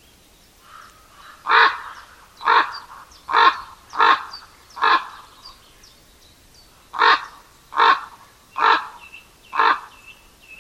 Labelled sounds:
Northern Raven (Corvus corax)
- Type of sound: call